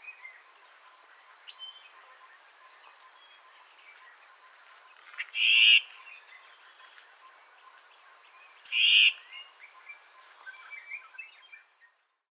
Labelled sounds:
Brown-throated Wattle-eye (Platysteira cyanea)